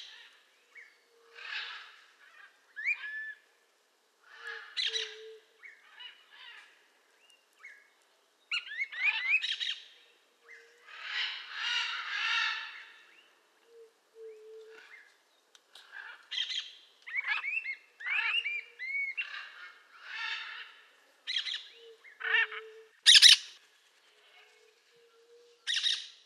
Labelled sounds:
Orange-fronted Parakeet (Eupsittula canicularis)
- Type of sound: call